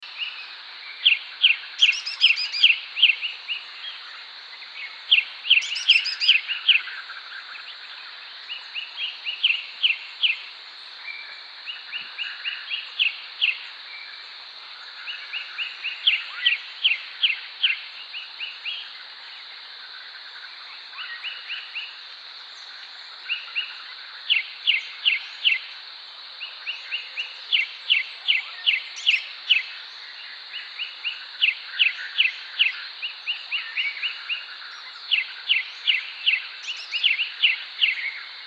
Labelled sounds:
Long-billed Forest Warbler (Artisornis moreaui)
- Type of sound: song
- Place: Amani Mountain Reserve, Tanga, Tanzania
- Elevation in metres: 1100
- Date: 2017-10-16 09:42